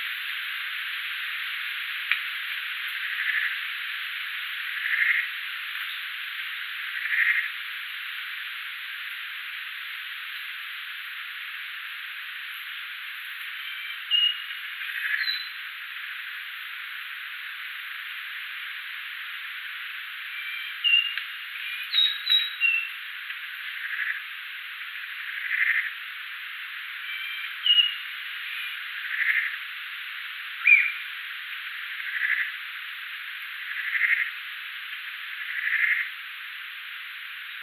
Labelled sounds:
Forest Batis (Batis mixta)
- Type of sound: call